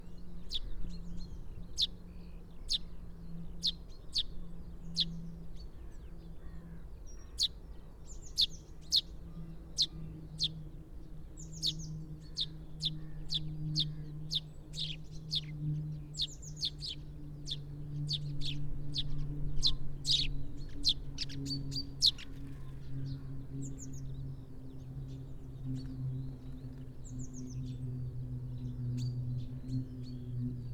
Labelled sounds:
Eurasian Tree Sparrow (Passer montanus)
- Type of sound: call
- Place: Ryedale District (near West Heslerton), North Yorkshire, England, United Kingdom
- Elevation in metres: 170
- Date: 2017-03-22 06:21